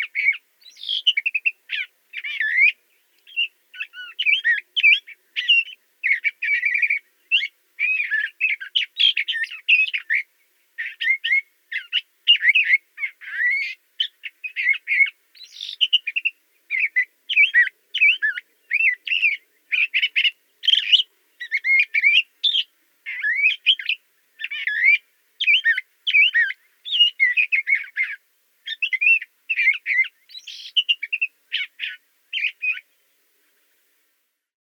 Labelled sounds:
LeConte's Thrasher (Toxostoma lecontei)
- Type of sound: song